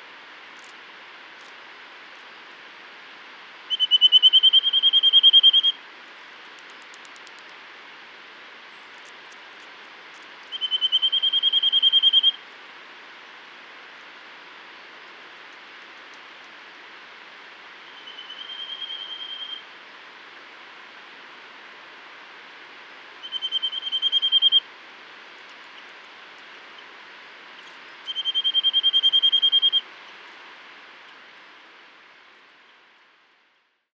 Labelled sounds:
Corsican Nuthatch (Sitta whiteheadi)
- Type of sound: song